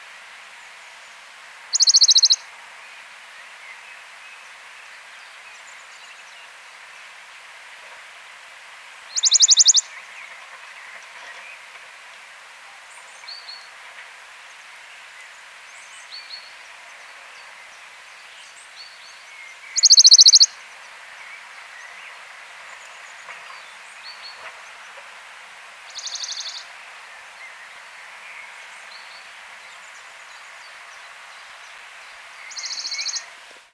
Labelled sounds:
Western Bonelli's Warbler (Phylloscopus bonelli)
- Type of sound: song